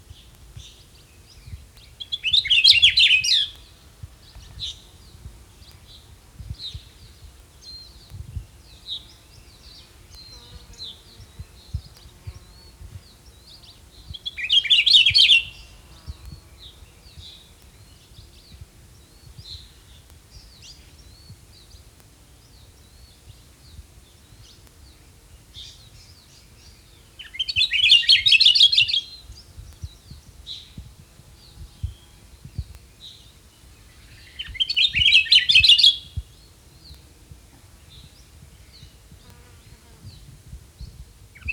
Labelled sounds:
Akiapolaau (Hemignathus wilsoni)
- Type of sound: song
- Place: Hakalau Forest NWR, Hawaii, Hawaii, United States
- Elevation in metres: 1900
- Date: 2006-09-06 15:00
- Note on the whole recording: Adult male singing from ohia tree about 6 meters off ground in dense forest. Had been interacting with another male a few minutes earlier, still agitated. Recording converted from .wav to .mp3 using Audacity